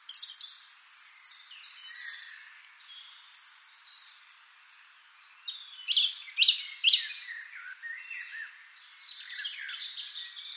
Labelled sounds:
European Robin (Erithacus rubecula)